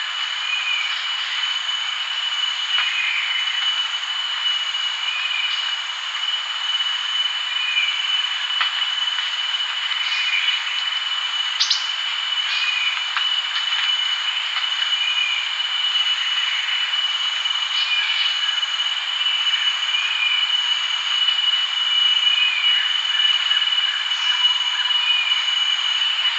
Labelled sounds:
Short-tailed Babbler (Pellorneum malaccense)
- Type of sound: call
- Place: Central Catchment Nature Reserve, Singapore
- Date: 2020-02-12 09:24
- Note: A very soft downslurred "wheew" around 2.3khz, which is unfortunately at mercy of the very loud cicadas, that can be heard throughout the recording, likely of this species